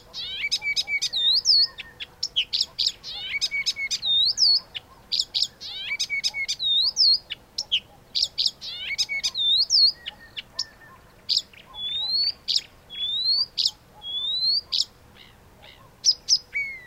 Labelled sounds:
Blyth's Reed Warbler (Acrocephalus dumetorum)
- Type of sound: song